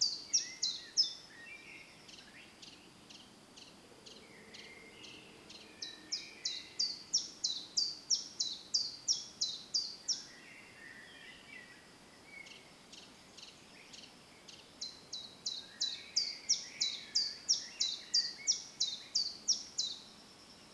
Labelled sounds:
Common Chiffchaff (Phylloscopus collybita)